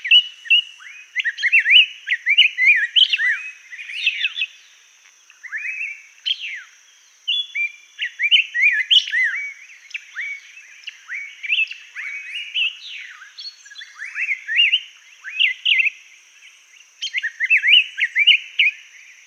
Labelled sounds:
Yellow Grosbeak (Pheucticus chrysopeplus)
- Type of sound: song